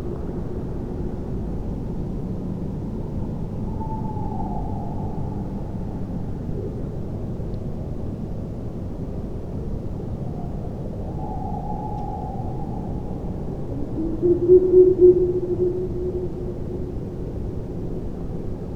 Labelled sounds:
Ural Owl (Strix uralensis)